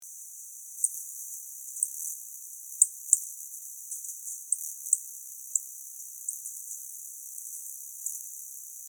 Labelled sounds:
Sword-billed Hummingbird (Ensifera ensifera)
- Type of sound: call
- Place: Guango Lodge, Napo, Ecuador
- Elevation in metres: 1600
- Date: 2008-01-11 16:30
- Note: very quite calls from a male at a feeder; river and road noise filtered out